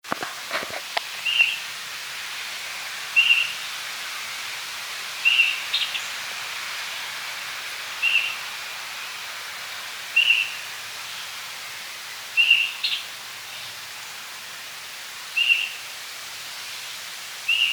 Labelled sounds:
Summer Tanager (Piranga rubra)
- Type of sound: begging call, call
- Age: juvenile
- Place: Tama (near Burlington), Des Moines, Iowa, United States
- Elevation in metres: 220
- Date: 2017-08-03 08:00
- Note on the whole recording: About 70ft away in canopy deep in deciduous forest. Adult calling nearby. Neither bird seen but based on other recordings and presence of nearby adult, this seems consistent with what is considered a juvenile begging call. An adult male seen carrying food in this same area a few days prior also seems to indicate likely presence of a juvenile